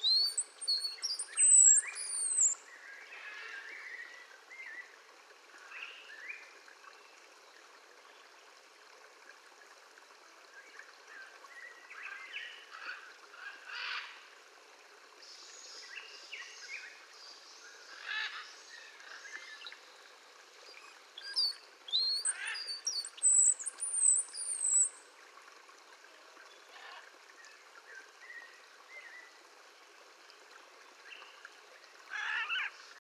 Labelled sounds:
Bronzed Cowbird (Molothrus aeneus)